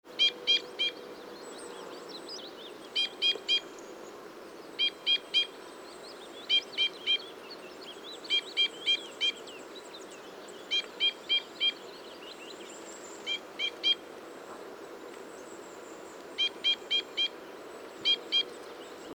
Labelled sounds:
Two-barred Crossbill (Loxia leucoptera)
- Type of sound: trumpet call
- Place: Almö, Almnäs Hjo Västergötland, Sweden
- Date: 2011-08-06 08:09